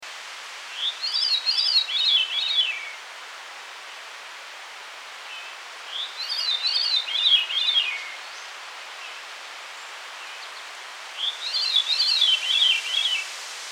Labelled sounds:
Veery (Catharus fuscescens)
- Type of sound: call, song
- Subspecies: subpallidus
- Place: Wenas Campground, WA, United States
- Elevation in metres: 750
- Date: 2015-06-19 09:38